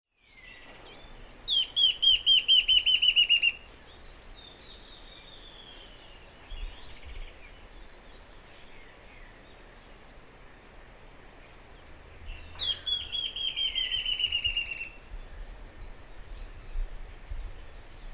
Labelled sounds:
Duida Woodcreeper (Lepidocolaptes duidae)
- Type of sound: song
- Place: Casa Upano, Macas, Morona-Santiago, Ecuador
- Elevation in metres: 980
- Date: 2012-07-06 10:30
- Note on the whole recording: Song phrases from one of a pair foraging in garden habitat, catching arthropods on tree trunks